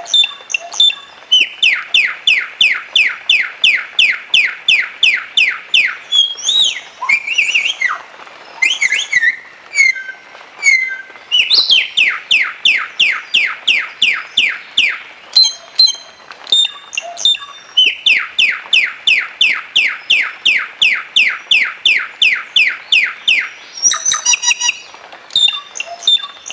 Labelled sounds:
Bare-throated Whistler (Pachycephala nudigula)
- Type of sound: song